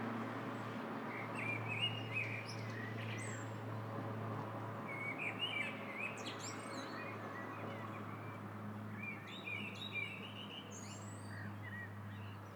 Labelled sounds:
Common Blackbird (Turdus merula)
- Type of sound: song